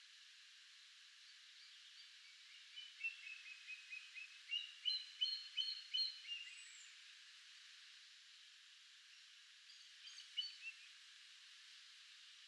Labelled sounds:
Common Black Hawk (Buteogallus anthracinus)
- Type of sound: call